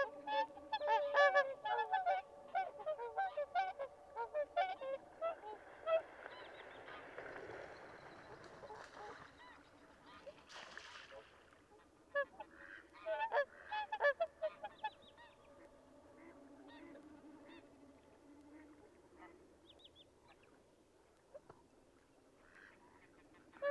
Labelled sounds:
Whooper Swan (Cygnus cygnus)
- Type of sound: call